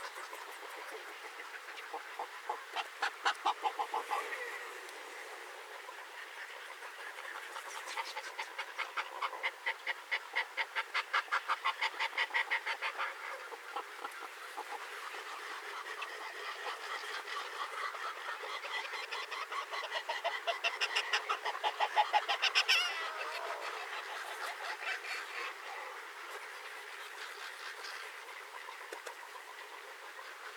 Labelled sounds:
Antarctic Petrel (Thalassoica antarctica)